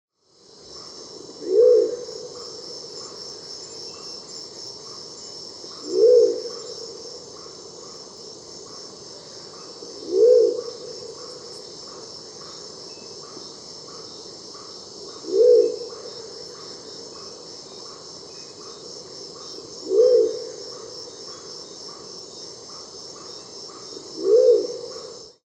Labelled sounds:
Crested Owl (Lophostrix cristata)
- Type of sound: song
- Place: Mozeskreek area, W Suriname, Suriname
- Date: 2014-03-09 20:00